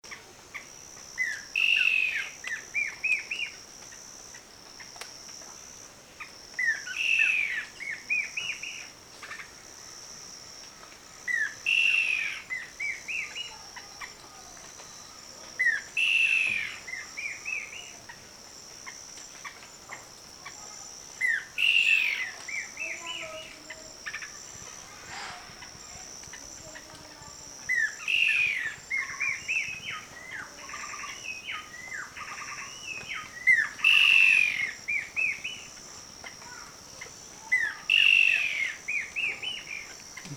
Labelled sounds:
Riparian Antbird (Cercomacroides fuscicauda)
- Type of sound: song
- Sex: female, male
- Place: Carauari, State of Amazonas, Brazil
- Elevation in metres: 90
- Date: 2015-07-14 07:30